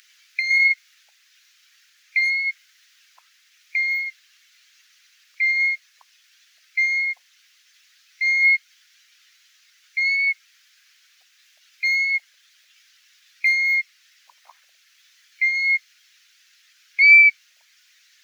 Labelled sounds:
European Golden Plover (Pluvialis apricaria)
- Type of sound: call
- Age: adult
- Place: Súðavíkurhreppur, Iceland
- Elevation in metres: 460
- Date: 2023-07-03 17:00